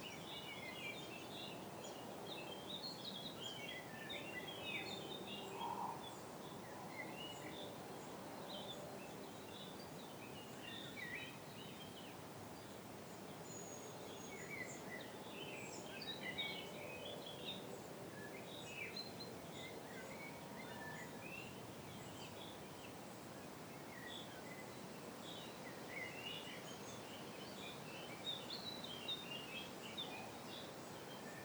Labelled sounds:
Spotted Flycatcher (Muscicapa striata)